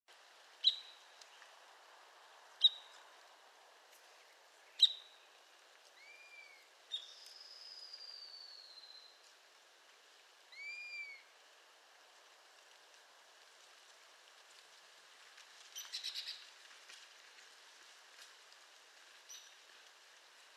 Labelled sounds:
Arizona Woodpecker (Leuconotopicus arizonae)
- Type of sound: call, rattle
- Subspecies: fraterculus
- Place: Rancho Santa Barbara, Sonora, Mexico
- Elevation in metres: 1200
- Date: 2018-05-12 17:37